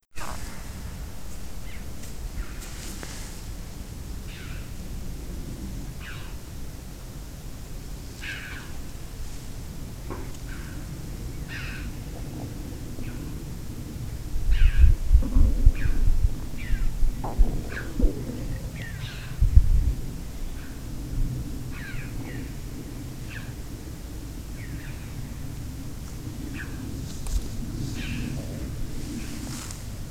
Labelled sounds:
Red-billed Chough (Pyrrhocorax pyrrhocorax)
- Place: Sierra de Atienza y Sigüenza (near Mandayona), Guadalajara, Castile-La Mancha, Spain
- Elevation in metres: 950
- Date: 2022-12-01 12:30